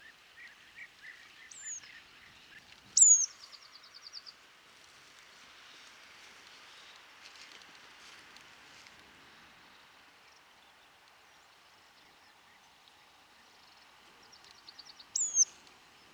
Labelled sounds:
Red-throated Pipit (Anthus cervinus)
- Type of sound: flight call
- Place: Arrondissement de Bastia (near Rogliano), Haute-Corse, Corsica, France
- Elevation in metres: 10
- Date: 2023-04-29 09:00